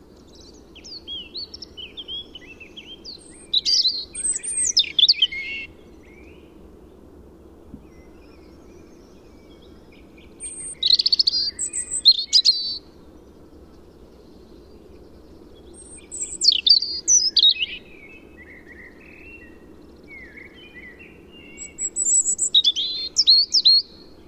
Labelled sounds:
European Robin (Erithacus rubecula)
- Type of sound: song